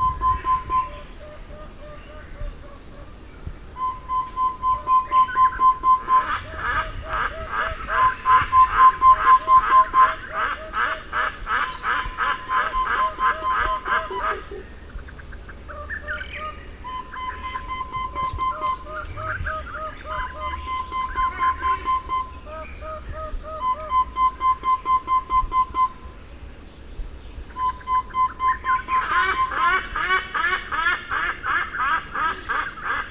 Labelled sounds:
White-spotted Flufftail (Sarothrura pulchra)
- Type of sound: song